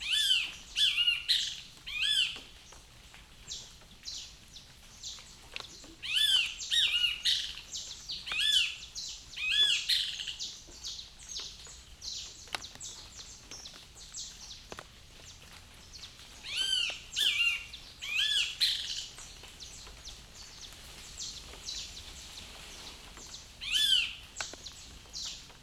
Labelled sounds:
Great Kiskadee (Pitangus sulphuratus)
- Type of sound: song